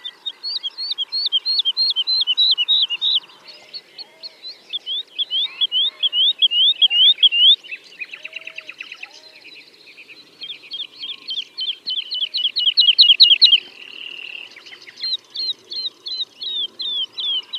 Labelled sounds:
Woodlark (Lullula arborea)
- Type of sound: song